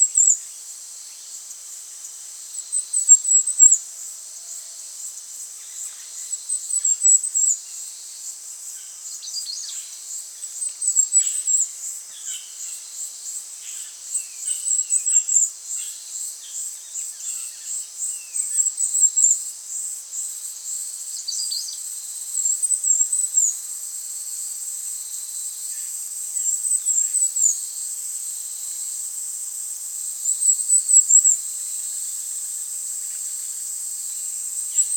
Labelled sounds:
Chestnut-crowned Warbler (Phylloscopus castaniceps)
- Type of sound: song